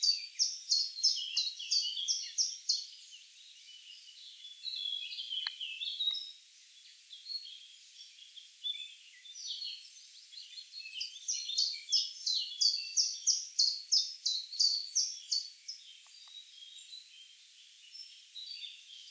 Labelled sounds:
Common Chiffchaff (Phylloscopus collybita)
- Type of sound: song